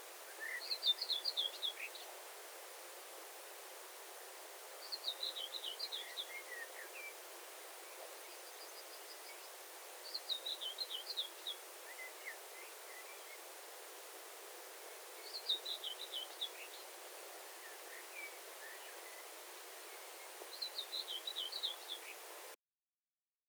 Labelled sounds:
Common Whitethroat (Curruca communis)